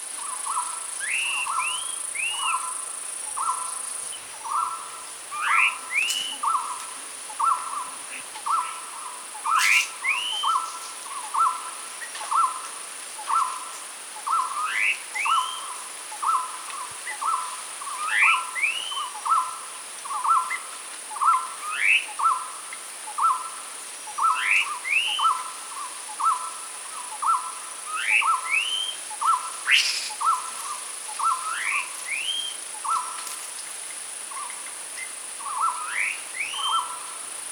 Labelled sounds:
Coral-billed Scimitar Babbler (Pomatorhinus ferruginosus)
- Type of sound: call
- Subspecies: albogularis
- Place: Tambon Khlong Nam Lai, Amphoe Khlong Lan, Chang Wat Kamphaeng Phet, Thailand
- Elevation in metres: 1250
- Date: 2014-03-06 16:00
- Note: Two birds hiding in bamboo, along bank of road, 2 km below Chong Yen summit at 1250m